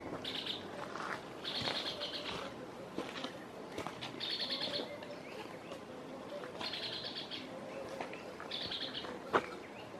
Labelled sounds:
Western Fire-eye (Pyriglena maura)
- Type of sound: call
- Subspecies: castanoptera
- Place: Vda/Minchoy San Francisco, Putumayo, Colombia
- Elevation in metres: 2000
- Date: 2016-01-17 14:30
- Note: Response to play back...after song